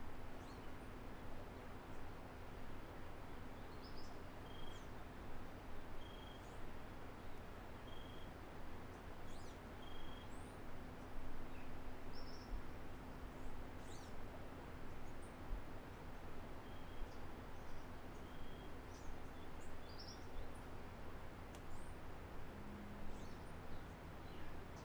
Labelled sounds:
Amazonian Umbrellabird (Cephalopterus ornatus)
- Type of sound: song